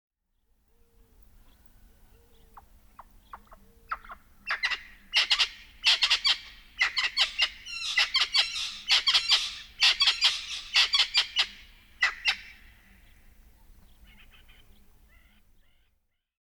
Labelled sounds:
Natal Spurfowl (Pternistis natalensis)
- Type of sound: call
- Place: Northern Tuli Game Reserve, Botswana
- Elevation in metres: 550
- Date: 2023-09-10 05:30